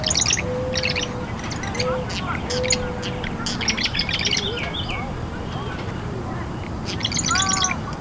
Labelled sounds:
Marsh Wren (Cistothorus palustris)
- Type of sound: song
- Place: Oklahoma City, Oklahoma County, Oklahoma, United States
- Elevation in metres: 360
- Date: 2019-05-12 19:00